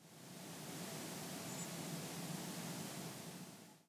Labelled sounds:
European Robin (Erithacus rubecula)
- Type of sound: flight call
- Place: Cordes-sur-Ciel, Tarn, Occitanie, France
- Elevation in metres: 280
- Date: 2019-10-08 00:20
- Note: NFC. High-pass filtered (1000Hz, 6dB)